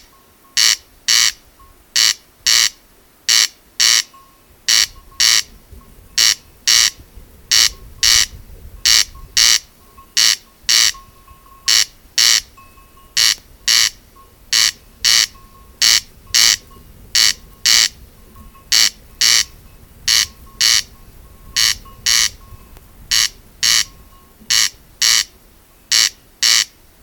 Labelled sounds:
Corn Crake (Crex crex)
- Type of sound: song